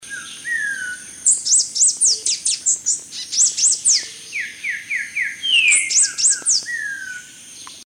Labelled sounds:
Bicolored Conebill (Conirostrum bicolor)
- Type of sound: song
- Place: Ilha Marchantaria, south of Manaus, Brazil
- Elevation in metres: 10
- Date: 2001-07-08 07:50
- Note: Downstream end of island - flooded cecropias - natural song - 7m above water in cecropia